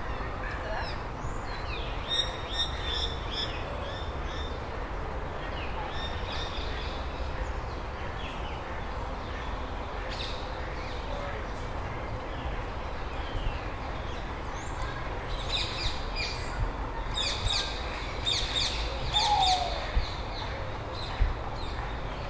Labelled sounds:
Rose-ringed Parakeet (Psittacula krameri)
- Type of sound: call